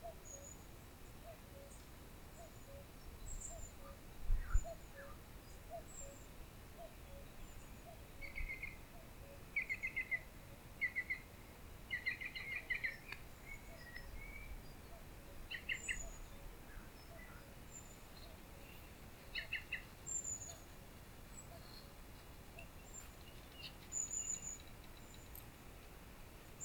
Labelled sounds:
European Green Woodpecker (Picus viridis)
- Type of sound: flight call
- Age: adult
- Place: COMINES-WARNETON, Warneton, Etangs Deconinck, HAINAUT, WALLONIE., Belgium
- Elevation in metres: 10
- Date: 2020-05-31 10:40